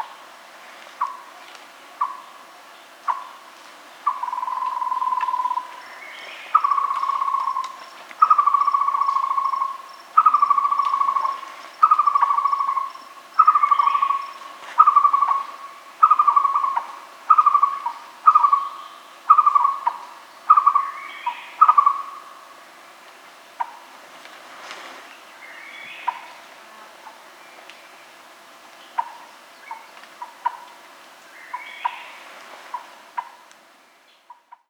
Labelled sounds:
Blue-throated Barbet (Psilopogon asiaticus)
- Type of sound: song